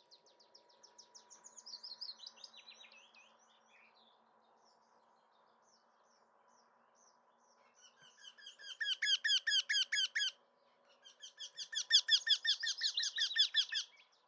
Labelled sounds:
Eurasian Wryneck (Jynx torquilla)